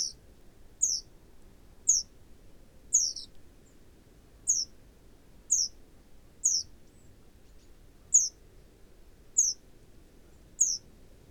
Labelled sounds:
Great Tit (Parus major)
- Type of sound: call